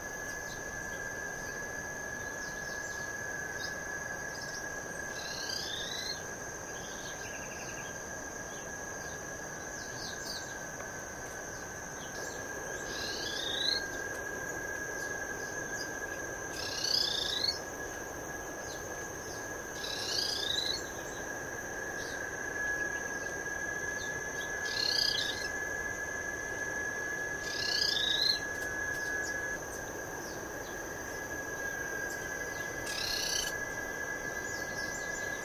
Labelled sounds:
Rufous-breasted Wren (Pheugopedius rutilus)
- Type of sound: call